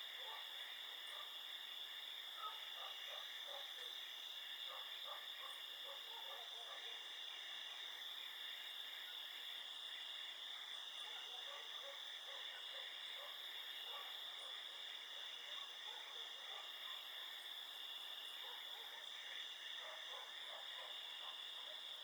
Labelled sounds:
European Bee-eater (Merops apiaster)
- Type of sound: nocturnal flight call